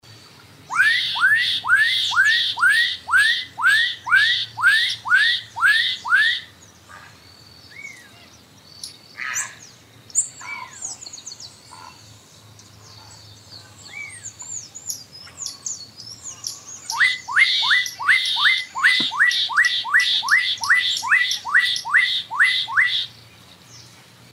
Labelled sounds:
Black-capped Donacobius (Donacobius atricapilla)
- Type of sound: song
- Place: Tanquã, Rio Piracicaba, Piracicaba, São Paulo, Brazil
- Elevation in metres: 460
- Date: 2013-09-13 06:30